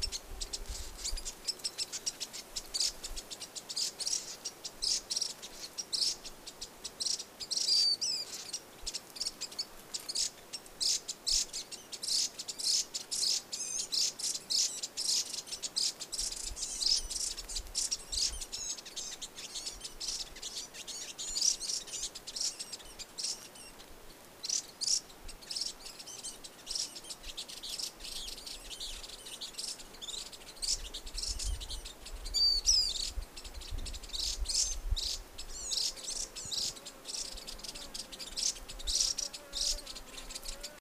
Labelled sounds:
Golden Parrotbill (Suthora verreauxi)
- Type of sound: call